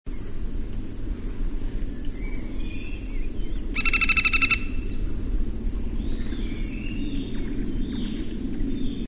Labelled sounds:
Common Flameback (Dinopium javanense)
- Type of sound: call
- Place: Pinang, Lingga, Riau archipelago, Indonesia
- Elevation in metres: 5
- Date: 2001-08-08